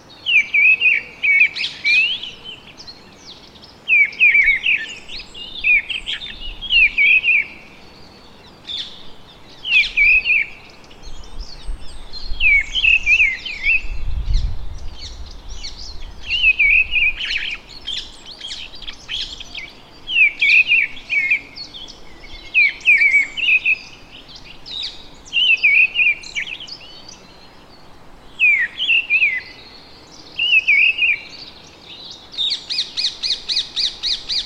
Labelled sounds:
Mistle Thrush (Turdus viscivorus)
- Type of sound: song